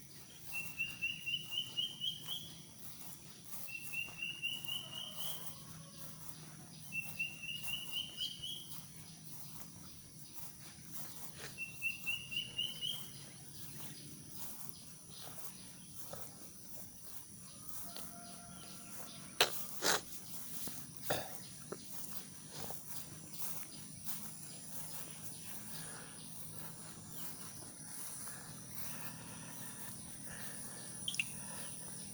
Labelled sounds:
Square-tailed Drongo-Cuckoo (Surniculus lugubris)